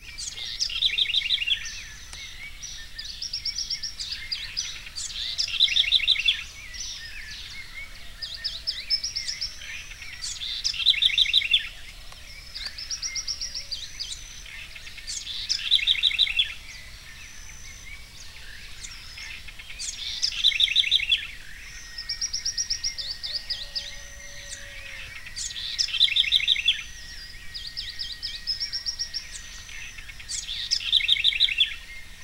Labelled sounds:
House Wren (Troglodytes aedon)